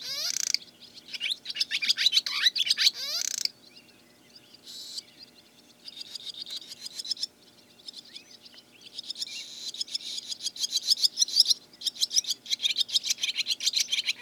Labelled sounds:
Barn Swallow (Hirundo rustica)